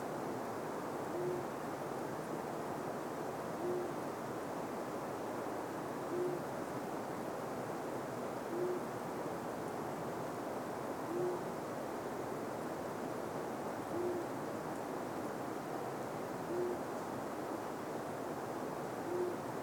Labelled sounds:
Long-eared Owl (Asio otus)
- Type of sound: song